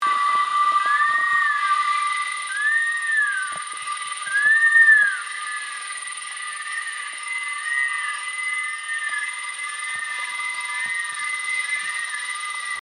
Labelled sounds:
Long-billed Woodcreeper (Nasica longirostris)
- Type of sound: song
- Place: Cristalino Jungle Lodge, Alta Floresta, Mato Grosso, Brazil
- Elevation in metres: 260
- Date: 2018-08-31 17:30
- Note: First bird that calls is about 30-40ft above me near edge of river and the second bird that calls later in recording is across the river, a few hundred feet away. Pair?